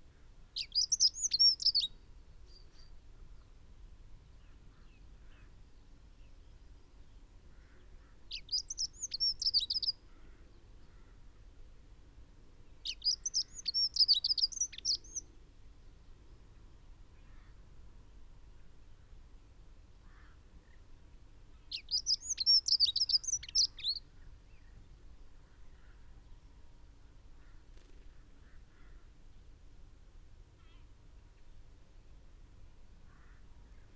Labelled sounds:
Dunnock (Prunella modularis)
- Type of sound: song